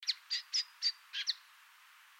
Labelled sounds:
Golden-backed Mountain Tanager (Cnemathraupis aureodorsalis)
- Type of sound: call
- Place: Huánuco: Bosque Unchog, Peru
- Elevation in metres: 3600
- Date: 2015-06-11 08:00